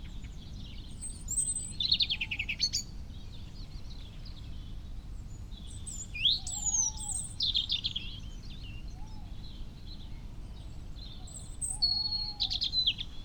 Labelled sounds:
European Robin (Erithacus rubecula)
- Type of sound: song